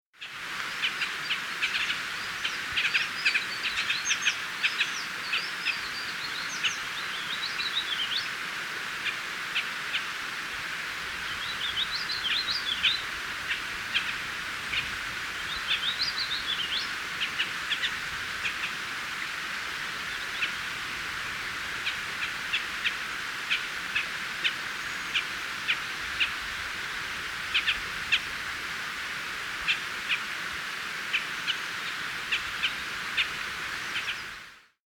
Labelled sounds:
Colombian Mountain Grackle (Macroagelaius subalaris)
- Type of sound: call
- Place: Onzaga road near Soata, Boyaca, Colombia
- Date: 2010-01-07 09:00